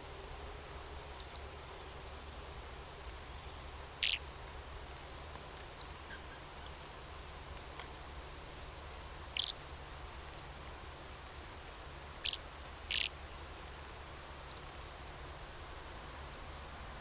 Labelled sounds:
Bohemian Waxwing (Bombycilla garrulus)
- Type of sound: song